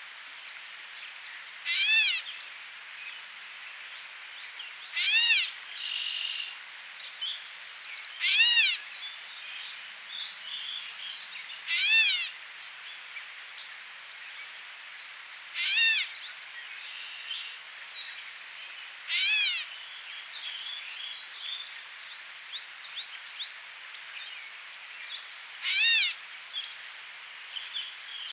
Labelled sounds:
Grey Catbird (Dumetella carolinensis)
- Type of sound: call